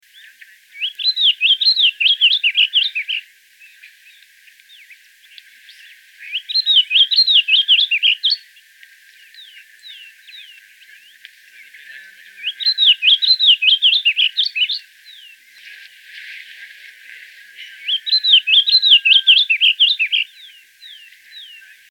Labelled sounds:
Grey-crowned Yellowthroat (Geothlypis poliocephala)
- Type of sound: song
- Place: Sabal Palm Sanctuary, Brownsville, Texas, United States
- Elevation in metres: 4
- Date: 1988-03-06 09:00